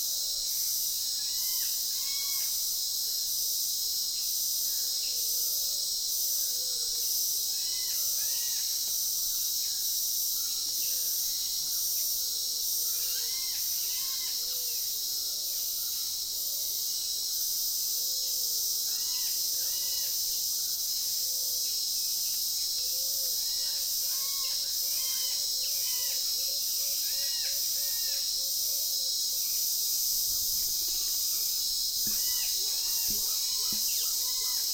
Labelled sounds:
Knob-billed Fruit Dove (Ptilinopus insolitus)
- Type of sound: song